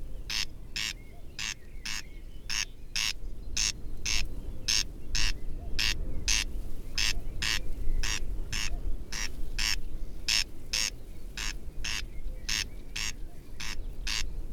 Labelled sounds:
Corn Crake (Crex crex)
- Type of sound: song